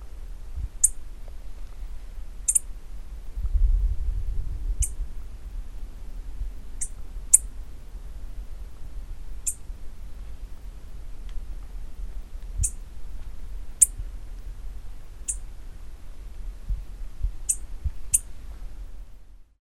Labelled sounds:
Rufous-browed Hemispingus (Poospiza rufosuperciliaris)
- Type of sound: call